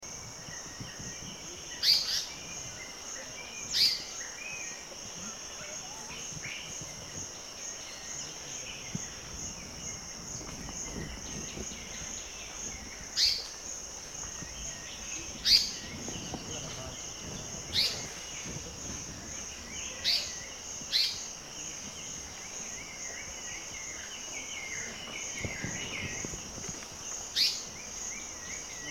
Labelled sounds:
African Paradise Flycatcher (Terpsiphone viridis)
- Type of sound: call
- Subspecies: restricta
- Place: Gwassi Hills (western foothills), Nyanza, Kenya
- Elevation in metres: 1150
- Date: 2015-10-31 10:00